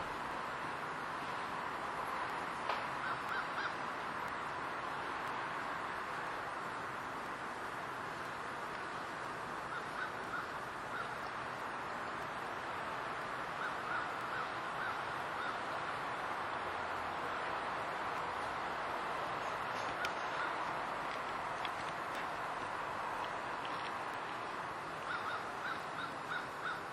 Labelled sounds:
American Crow (Corvus brachyrhynchos)
- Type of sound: call